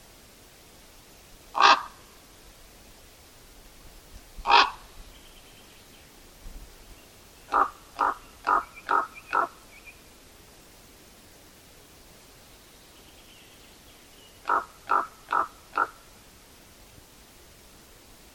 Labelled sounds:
Northern Raven (Corvus corax)
- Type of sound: call